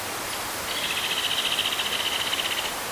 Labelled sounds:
Hairy Woodpecker (Leuconotopicus villosus)
- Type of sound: song
- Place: Brinton Brook Sanctuary, Croton, New York, United States
- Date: 2012-03-17 15:30